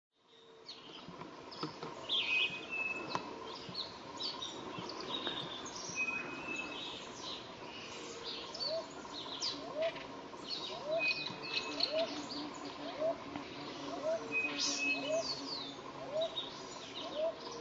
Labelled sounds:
Striped Cuckoo (Tapera naevia)
- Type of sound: song
- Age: adult
- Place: Reserva Ecológica Arenillas, El Oro, Ecuador
- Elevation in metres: 40
- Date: 2014-06-07 08:00